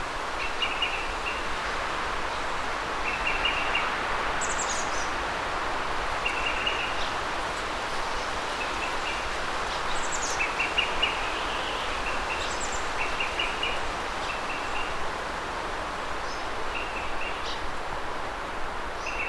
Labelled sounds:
Olive-sided Flycatcher (Contopus cooperi)